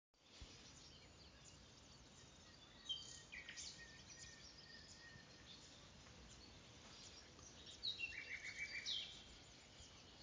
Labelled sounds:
Common Nightingale (Luscinia megarhynchos)
- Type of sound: call, song
- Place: Ericeira, Mafra, Lisboa, Portugal
- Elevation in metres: 70
- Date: 2020-04-12 10:00
- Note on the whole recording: nao tenho conhecimentos para identificar especies